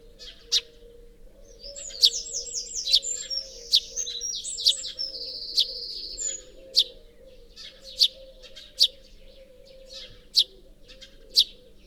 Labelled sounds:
Eurasian Tree Sparrow (Passer montanus)
- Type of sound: call